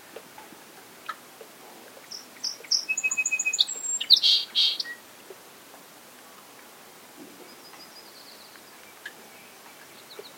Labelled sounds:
Song Sparrow (Melospiza melodia)
- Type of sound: song